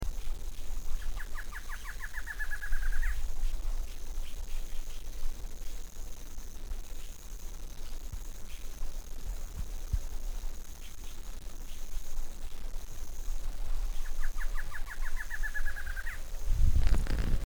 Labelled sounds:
Barred Antshrike (Thamnophilus doliatus)
- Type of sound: song
- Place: Allpahuayo-Mishana Reserve, Loreto, Peru
- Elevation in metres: 200
- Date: 2003-06-26 11:00